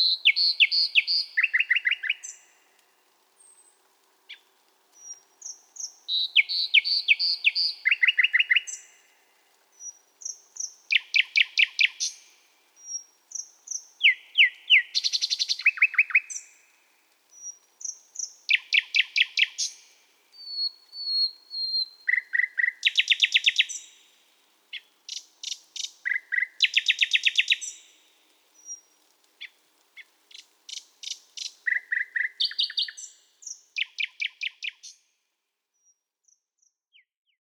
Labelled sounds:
Common Nightingale (Luscinia megarhynchos)
- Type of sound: song